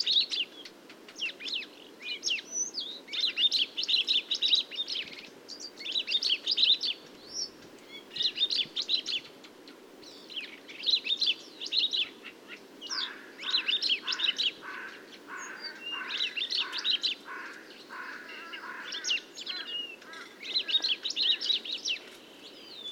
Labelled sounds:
Long-tailed Rosefinch (Carpodacus sibiricus)
- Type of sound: song